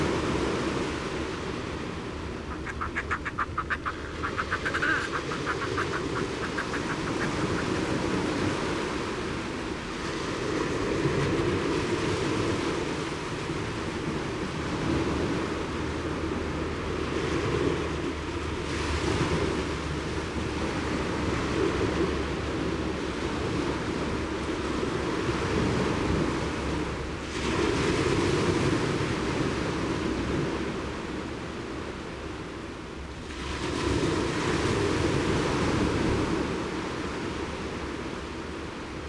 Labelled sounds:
Northern Fulmar (Fulmarus glacialis)
- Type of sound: call
- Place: Scarborough District (near Whitby), North Yorkshire, England, United Kingdom
- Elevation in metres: 20